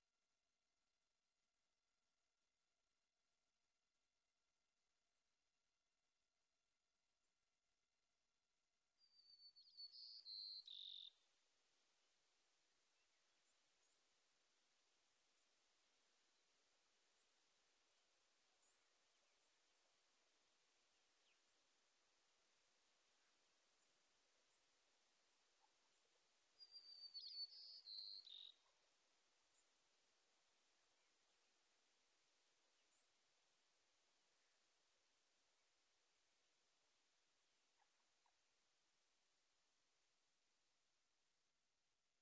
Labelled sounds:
White-crowned Sparrow (Zonotrichia leucophrys)
- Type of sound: song
- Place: Nutuvukti Lake North, Alaska, United States
- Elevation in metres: 206
- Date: 2014-07-01